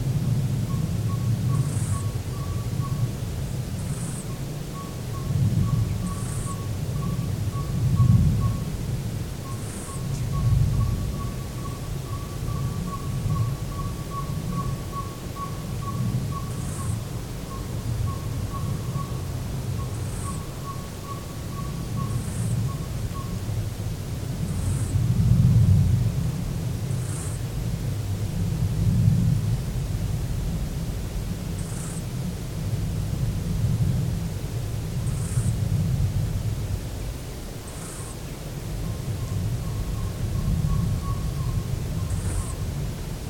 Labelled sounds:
Northern Saw-whet Owl (Aegolius acadicus)